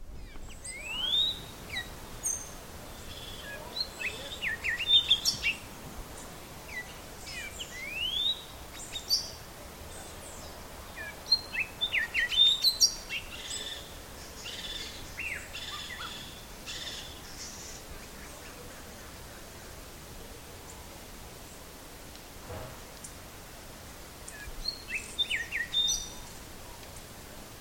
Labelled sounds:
Cinnamon-bellied Saltator (Saltator grandis)
- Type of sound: song
- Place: Villa Serena, Ticuantepe, Managua, Nicaragua
- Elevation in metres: 260
- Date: 2016-04-03 10:00